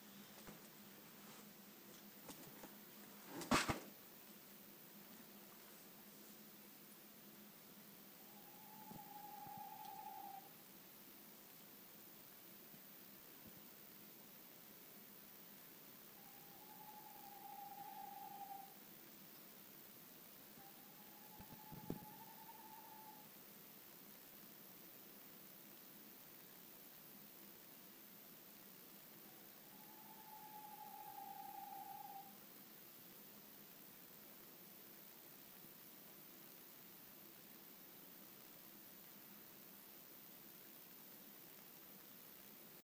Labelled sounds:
Tawny Owl (Strix aluco)